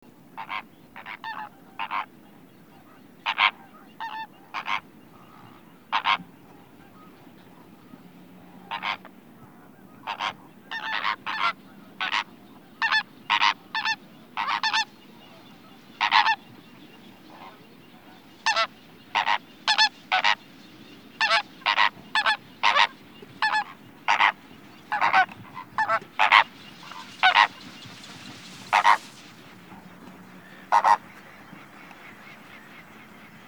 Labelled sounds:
Greater Flamingo (Phoenicopterus roseus)
- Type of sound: call
- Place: Saintes-Maries-de-la-Mer, Bouches-du-Rhone, Provence-Alpes-Côte d'Azur, France
- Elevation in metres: 0
- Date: 1995-05-05